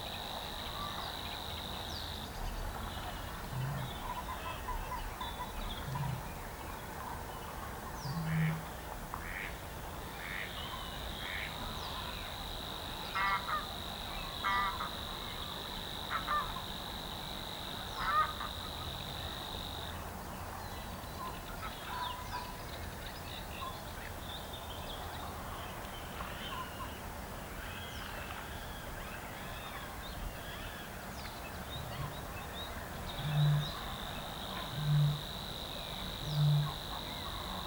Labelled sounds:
Savi's Warbler (Locustella luscinioides)
- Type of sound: song